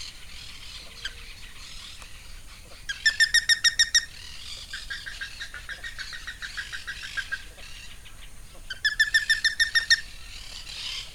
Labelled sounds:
Plumbeous Ibis (Theristicus caerulescens)
- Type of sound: call